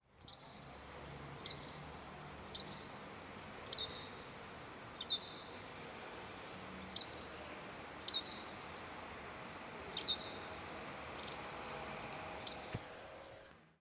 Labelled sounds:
White Wagtail (Motacilla alba)
- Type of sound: song
- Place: Sant'Egidio alla Vibrata, TE, Italy
- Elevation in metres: 240
- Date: 2021-08-09 10:30